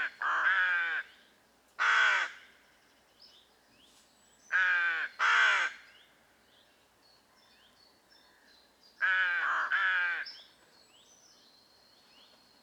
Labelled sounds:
Rook (Corvus frugilegus)
- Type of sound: call